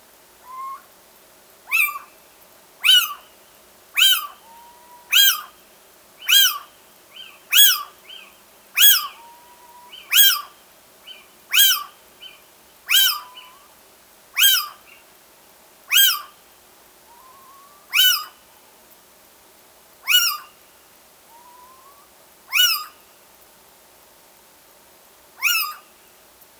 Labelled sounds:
Little Owl (Athene noctua)
- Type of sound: call, song
- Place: Villepreux, Yvelines, Île-de-France, France
- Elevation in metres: 80
- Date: 2020-03-27 05:00